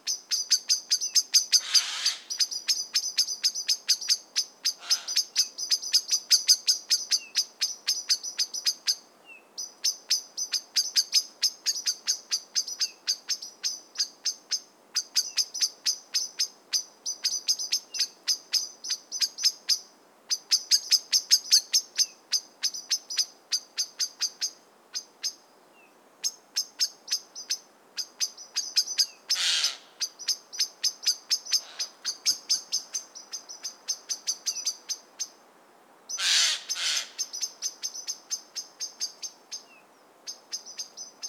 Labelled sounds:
Common Blackbird (Turdus merula)